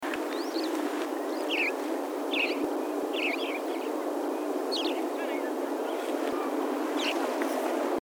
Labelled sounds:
Ashy-crowned Sparrow-Lark (Eremopterix griseus)
- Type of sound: call
- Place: Sultanpur Bird Sanctuary, India
- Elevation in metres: 220
- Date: 2013-01-30 07:30